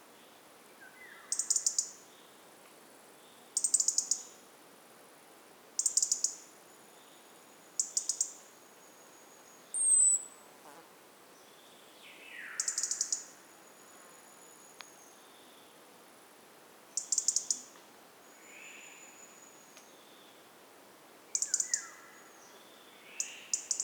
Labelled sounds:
European Robin (Erithacus rubecula)
- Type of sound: alarm call